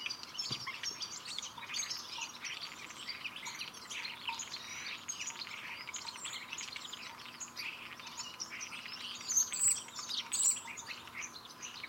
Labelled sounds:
Common Starling (Sturnus vulgaris)